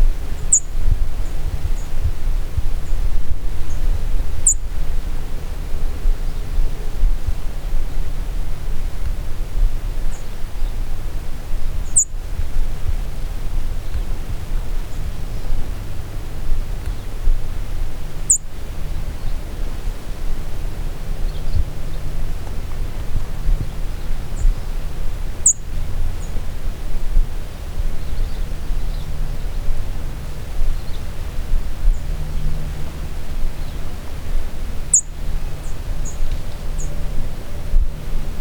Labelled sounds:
American Tree Sparrow (Spizelloides arborea)
- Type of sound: call